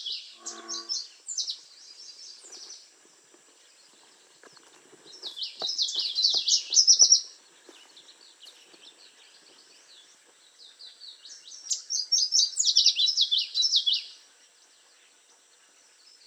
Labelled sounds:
American Yellow Warbler (Setophaga aestiva)
- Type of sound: song